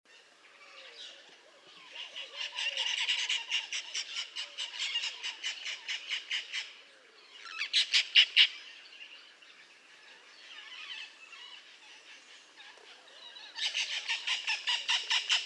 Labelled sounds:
White-fronted Amazon (Amazona albifrons)
- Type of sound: call
- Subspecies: saltuensis
- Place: Cañón Cieneguilla, Alamos, Sonora, MX, Mexico
- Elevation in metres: 400
- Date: 2018-07-22 07:17